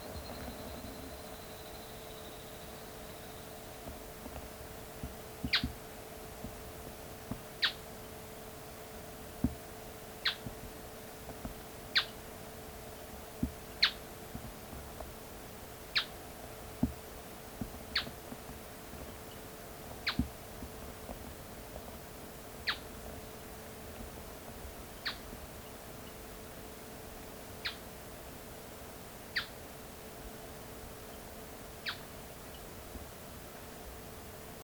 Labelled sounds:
Ash-colored Tapaculo (Myornis senilis)
- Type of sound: song